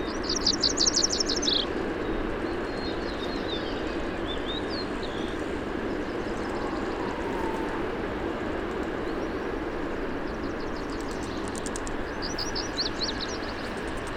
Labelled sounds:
Lazuli Bunting (Passerina amoena)
- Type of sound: song